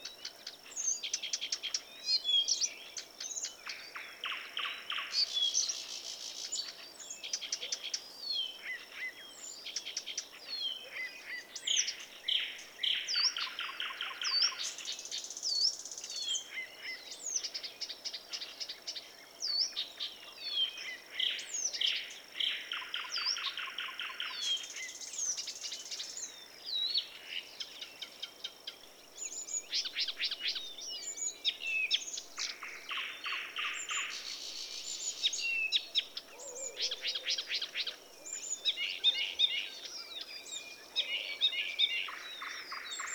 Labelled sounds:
Blyth's Reed Warbler (Acrocephalus dumetorum)